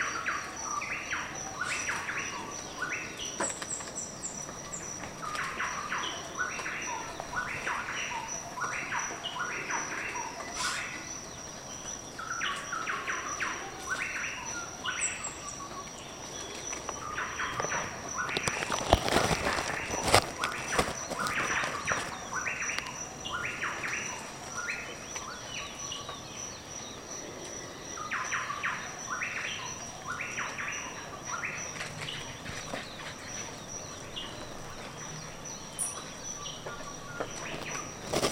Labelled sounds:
Chowchilla (Orthonyx spaldingii)
- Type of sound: call